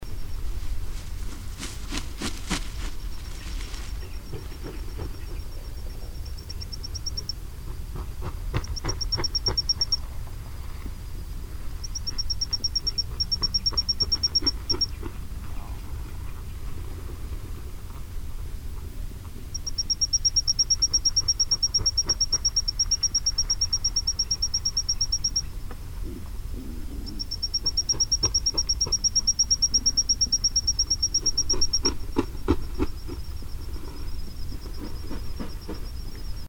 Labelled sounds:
Magnificent Frigatebird (Fregata magnificens)
- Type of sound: wing sounds
- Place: Baía de Guaratuba, SC, Brazil
- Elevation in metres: 0
- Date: 2002-07-01 13:02
- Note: rbed (pirizal), c.10 km inland from mouth of bay - sounds of about 10 birds drying (?) their wings in flight, one at a time - each bird would flap its wings, spread its tail and then dive, shivering its wings and tail